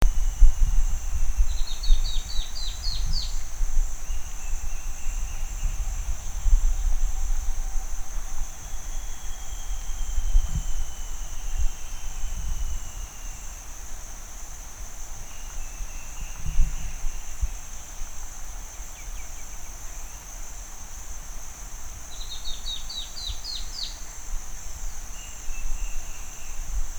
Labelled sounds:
Black-throated Antbird (Myrmophylax atrothorax)
- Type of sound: song
- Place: Ramal Seringal Cachoeira, Xapuri, Acre, Brazil
- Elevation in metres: 260
- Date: 2013-06-22 08:00